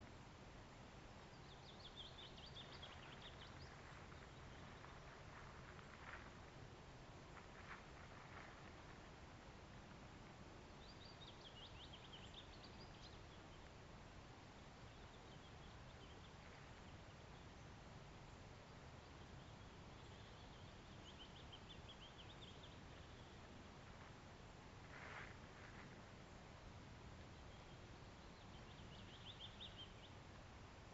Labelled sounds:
Willow Warbler (Phylloscopus trochilus)
- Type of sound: song
- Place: Zvenigovsky District, Mari El Republic, Russian Federation
- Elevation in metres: 60
- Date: 2013-08-13 09:00